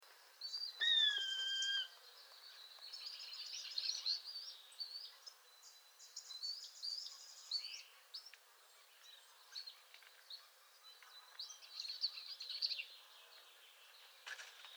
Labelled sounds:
Grey Hawk (Buteo plagiatus)
- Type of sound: call
- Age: adult
- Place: San Bernardino National Wildlife Refuge, Cochise County, Arizona, United States
- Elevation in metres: 1100
- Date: 2020-04-10 08:04
- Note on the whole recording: adult carrying food flew into a dense cottonwood to be joined by another adult, with interesting calls coming from inside, quavering from one, higher call from the other; I believe the food was exchanged, I don't know if there was anything else (copulation?); adult without the food came out and gave one regular call after 0:53 from another cottonwood and that was that